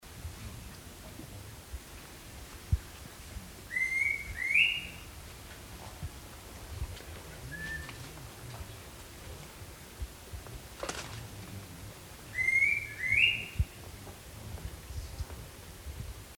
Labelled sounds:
Santa Marta Antpitta (Grallaria bangsi)
- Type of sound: song
- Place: Magdalena: San Lorenzo ridge, Sierra Nevada de Santa Marta, Colombia
- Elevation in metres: 2150
- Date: 2007-02-09 10:40
- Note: Humid forest. Krabbe (2008) cut 2. Tape reference: B 78-80